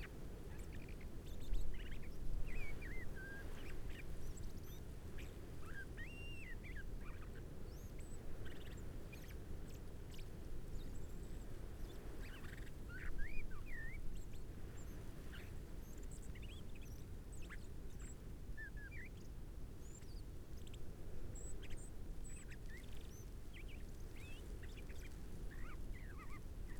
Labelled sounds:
Common Blackbird (Turdus merula)